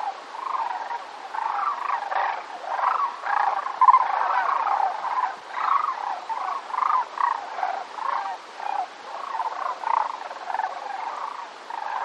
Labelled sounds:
Sandhill Crane (Antigone canadensis)
- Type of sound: call